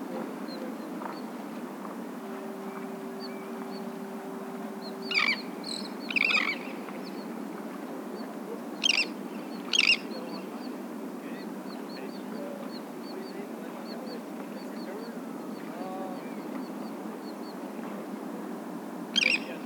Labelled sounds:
Elegant Tern (Thalasseus elegans)
- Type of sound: call